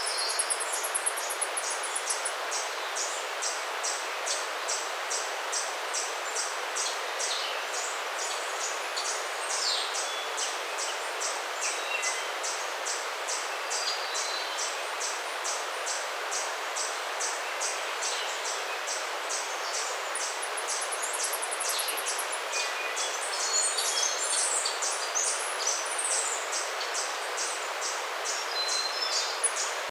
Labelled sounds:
Ruddy Treerunner (Margarornis rubiginosus)
- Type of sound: call/song?